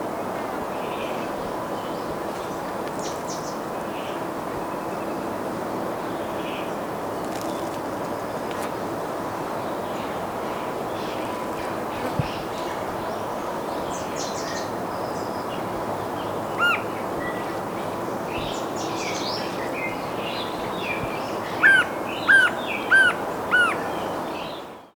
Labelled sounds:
Abyssinian Scimitarbill (Rhinopomastus minor)
- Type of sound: song